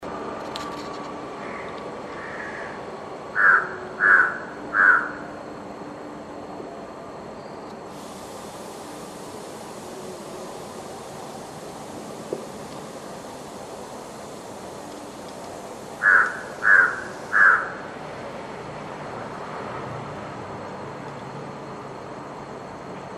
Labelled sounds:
Large-billed Crow (Corvus macrorhynchos)
- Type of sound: call, song
- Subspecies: culminatus
- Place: Chennai, Chennai, Tamil Nadu, India
- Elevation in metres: 10
- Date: 2018-12-21 04:53
- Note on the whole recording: C.m.culminatus has a wide repertoire of calls. A pair of birds breed in a patch beside the apartment. This was a dawn first call of the individual. The bird was sitting about 20 feet from my location on the 3rd floor of the apartment on a Coconut Tree. The temperature was about 23 centigrade, on a dark, cool, foggy morning